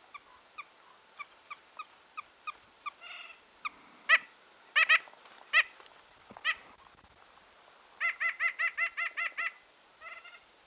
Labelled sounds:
White-breasted Nuthatch (Sitta carolinensis)